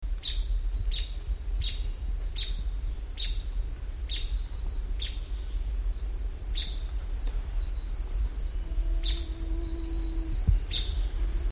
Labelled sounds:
Scaly-throated Foliage-gleaner (Anabacerthia variegaticeps)
- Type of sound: song
- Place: Ecuador Loma Alta, Guayas, Ecuador
- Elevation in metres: 250
- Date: 2006-08-10 7:00